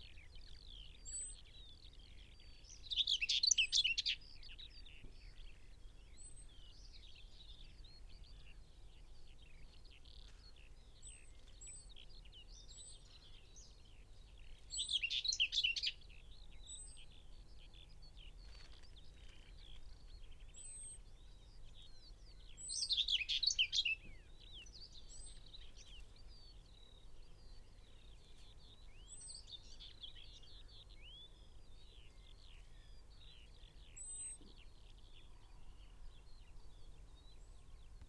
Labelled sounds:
Common Whitethroat (Curruca communis)
- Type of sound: song